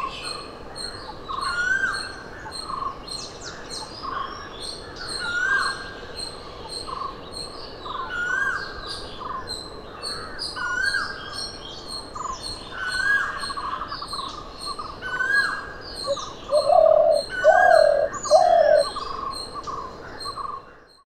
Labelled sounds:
Spotted Dove (Spilopelia chinensis)